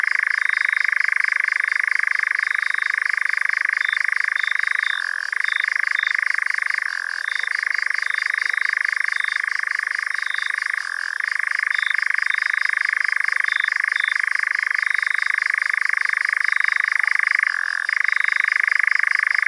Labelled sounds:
European Nightjar (Caprimulgus europaeus)
- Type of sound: song
- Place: Località Poderone, Magliano in Toscana, Grosseto, Italy
- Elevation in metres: 130
- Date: 2009-08-06 21:00